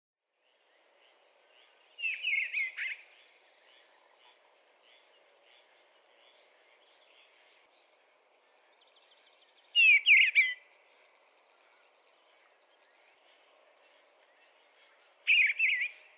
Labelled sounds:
Eastern Bluebird (Sialia sialis)
- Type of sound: song
- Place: Three Lakes WMA, Kenansville, Osceola, Florida, United States
- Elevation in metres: 20
- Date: 2013-06-20 06:46
- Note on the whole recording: Song from unseen bird in pine tree